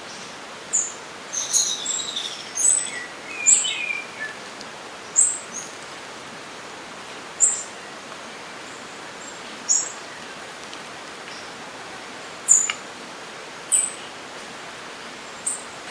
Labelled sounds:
Buff-throated Saltator (Saltator maximus)
- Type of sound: call
- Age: adult
- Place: Reserva Biológica de Pedra Talhada, Quebrangulo, Alagoas, Brazil
- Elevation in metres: 600
- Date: 2022-01-10 9:56